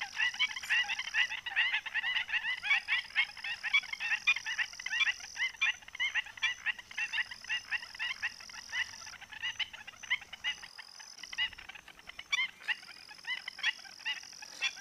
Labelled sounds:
Black-winged Stilt (Himantopus himantopus)